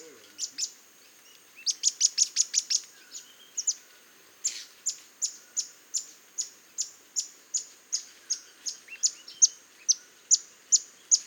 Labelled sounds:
Checker-throated Stipplethroat (Epinecrophylla fulviventris)